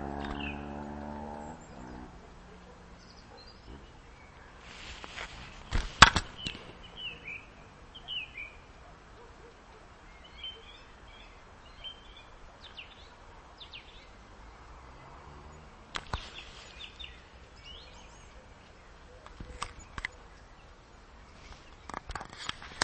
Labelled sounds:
Song Thrush (Turdus philomelos)
- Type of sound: song